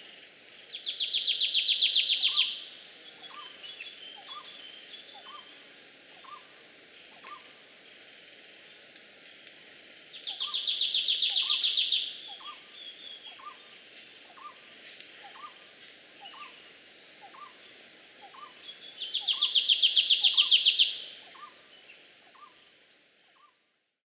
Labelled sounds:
Black-eared Shrike-babbler (Pteruthius melanotis)
- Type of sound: song